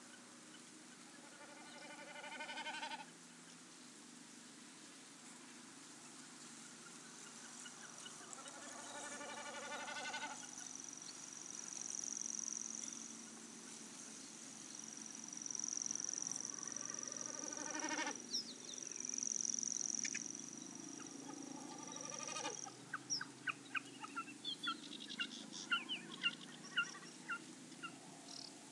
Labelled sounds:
Common Snipe (Gallinago gallinago)
- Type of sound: flight call, song
- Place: Lawki Swamp, Biebrza NP, Gm. Trzcianne, moniecki, podlaskie, Poland
- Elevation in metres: 100
- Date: 2020-05-20 18:15